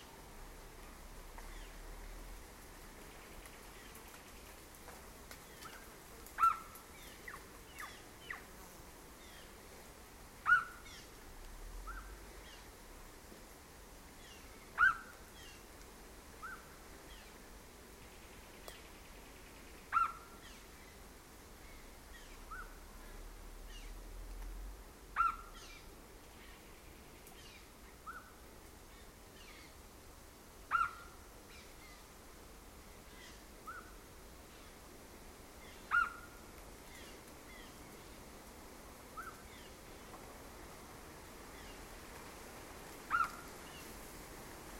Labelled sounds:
Cuban Pygmy Owl (Glaucidium siju)
- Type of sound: song